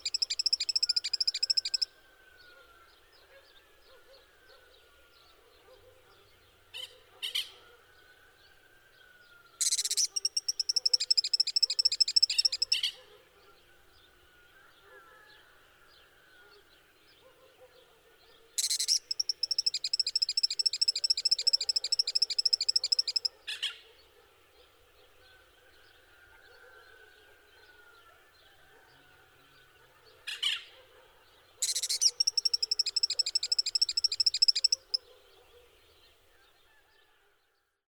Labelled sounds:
Plain-mantled Tit-Spinetail (Leptasthenura aegithaloides)
- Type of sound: song